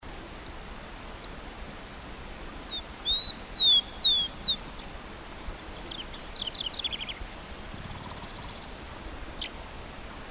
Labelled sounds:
Rufous-collared Sparrow (Zonotrichia capensis)
- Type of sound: song
- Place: La Rioja: near Tres Piedras, Serranías del Famatina, Argentina
- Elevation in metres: 3140
- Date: 2019-11-03 07:35